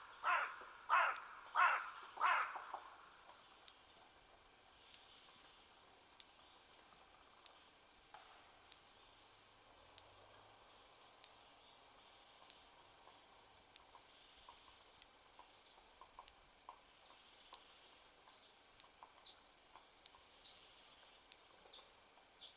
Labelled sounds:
Great Spotted Woodpecker (Dendrocopos major)